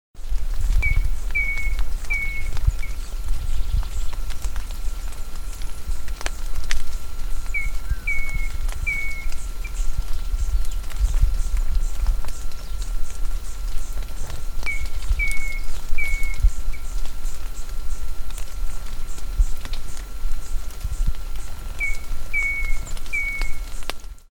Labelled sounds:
Cajamarca Antpitta (Grallaria cajamarcae)
- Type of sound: song
- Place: above Huarmaca, Piura, Peru
- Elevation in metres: 2600
- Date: 2010-12-27 11:40